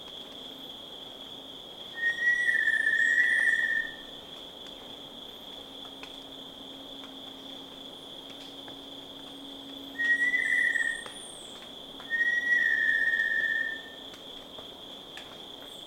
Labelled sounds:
Little Tinamou (Crypturellus soui)
- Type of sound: song